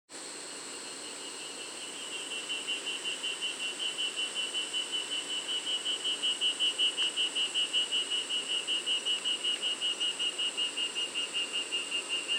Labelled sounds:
Common Cicadabird (Edolisoma tenuirostre)
- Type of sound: song
- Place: Mt Coot-Tha NP, Brisbane, Australia
- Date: 2011-12-30 13:32